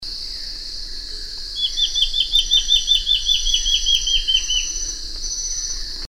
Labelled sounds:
Black-faced Antbird (Myrmoborus myotherinus)
- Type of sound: song
- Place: TI Coatá-Laranjal, south of Borba, AM, Brazil
- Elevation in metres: 30
- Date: 2004-08-13 07:32